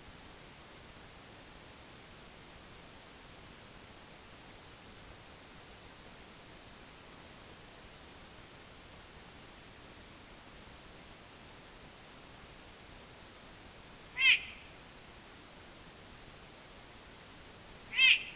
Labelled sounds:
Long-eared Owl (Asio otus)
- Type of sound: Harsh call